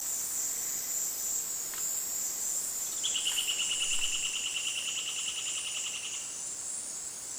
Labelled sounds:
Point-tailed Palmcreeper (Berlepschia rikeri)
- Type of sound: song
- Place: Shiripuno Lodge & Shiripuno Research Center, Ecuador
- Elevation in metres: 210
- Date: 2014-04-23 15:30
- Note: Sunny afternoon, moriche swamp forest